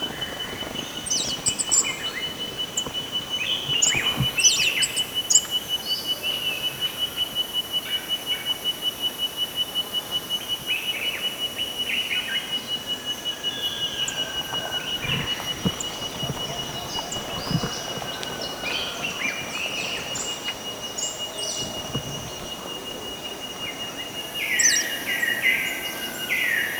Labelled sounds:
African Dusky Flycatcher (Muscicapa adusta)
- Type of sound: call, song
- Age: adult
- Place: Kakamega Forest Reserve, Kenya
- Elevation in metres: 1600
- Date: 2023-06-05 07:30